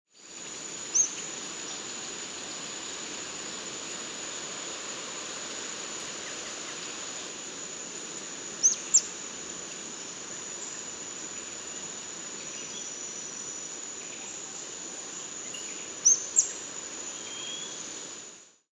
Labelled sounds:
Russet Antshrike (Thamnistes anabatinus)
- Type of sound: call
- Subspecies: coronatus
- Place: Cerro Azul area, Panama
- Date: 2015-02-23 16:00